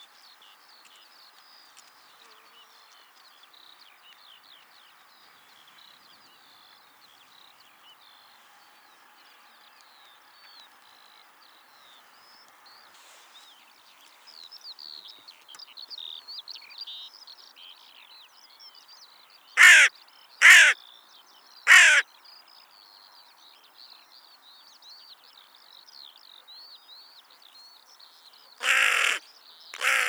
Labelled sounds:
Hooded Crow (Corvus cornix)
- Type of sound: call